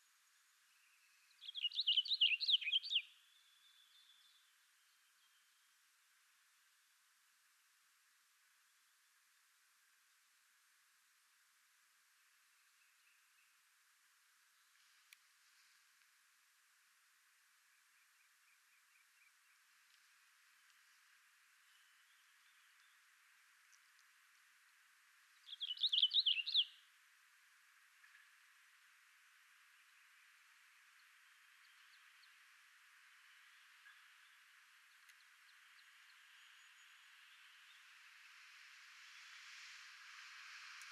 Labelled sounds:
Cassin's Finch (Haemorhous cassinii)
- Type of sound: song